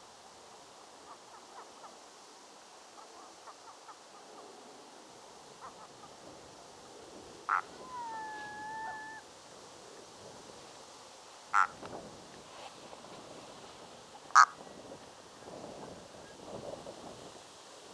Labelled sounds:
Red-throated Loon (Gavia stellata)